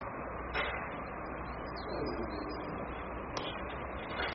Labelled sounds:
Great Tit (Parus major)
- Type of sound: song
- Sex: male
- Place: Płock, Płock, mazowieckie, Poland
- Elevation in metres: 80
- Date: 2020-01-13 09:50
- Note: Singing snippet, 5*C, cloudy, querco roboris-pinetum